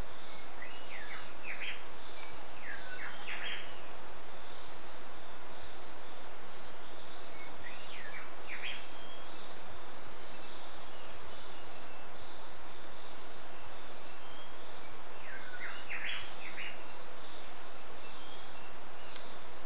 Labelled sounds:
Chestnut-capped Brushfinch (Arremon brunneinucha)
- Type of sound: song